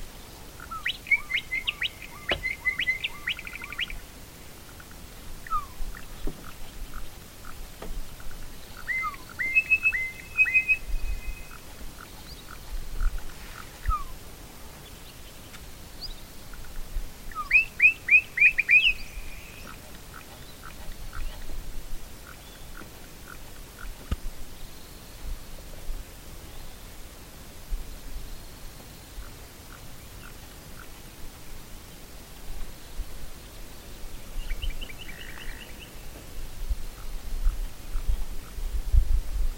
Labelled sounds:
Bokmakierie (Telophorus zeylonus)
- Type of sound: song